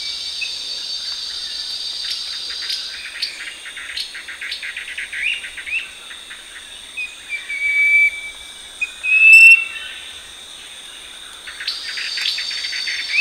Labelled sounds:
Pale-breasted Illadopsis (Illadopsis rufipennis)